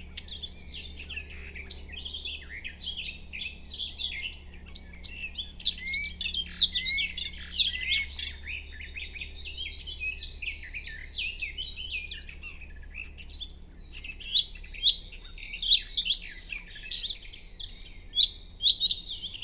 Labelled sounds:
Blyth's Reed Warbler (Acrocephalus dumetorum)
- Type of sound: song